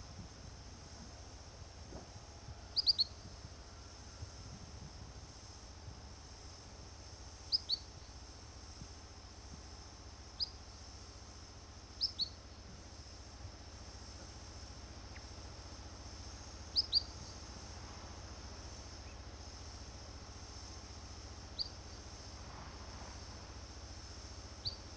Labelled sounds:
Tropical Kingbird (Tyrannus melancholicus)
- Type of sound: call